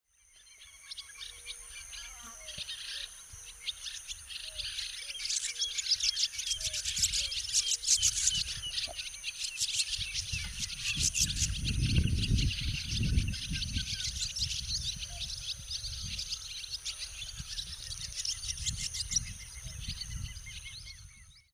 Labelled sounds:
Barn Swallow (Hirundo rustica)
- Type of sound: call, song
- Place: Castelândia, Porteirão, Goiás, Brazil
- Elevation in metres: 420
- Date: 2015-02-01 08:30